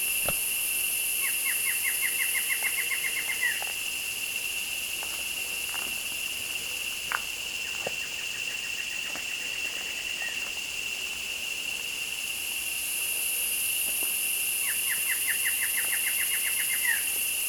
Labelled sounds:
Black-hooded Antshrike (Thamnophilus bridgesi)
- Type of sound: song
- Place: Carara National Park, Puntarenas Province, Costa Rica
- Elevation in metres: 20
- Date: 2020-03-02 11:30